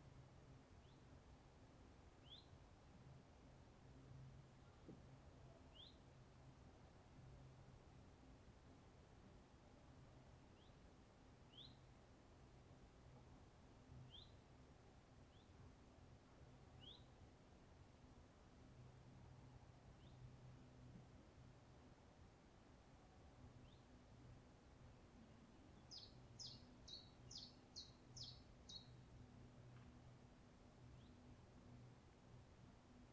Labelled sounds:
Common Chiffchaff (Phylloscopus collybita)